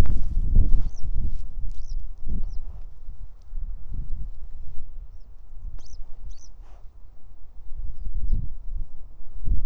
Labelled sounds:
Western Yellow Wagtail (Motacilla flava)
- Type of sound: call, flight call
- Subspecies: feldegg
- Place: Paphos, Paphos, Cyprus
- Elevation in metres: 0
- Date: 2023-04-03 11:30